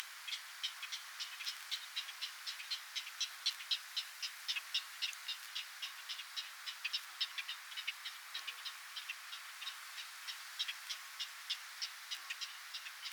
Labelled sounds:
Clapper Rail (Rallus crepitans)
- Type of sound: call
- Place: North Carolina (near Nags Head), Dare County, North Carolina, United States
- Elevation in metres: 0
- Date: 2017-04-04 19:30